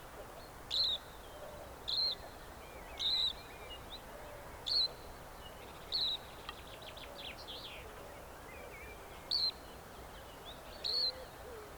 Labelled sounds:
Great Grey Shrike (Lanius excubitor)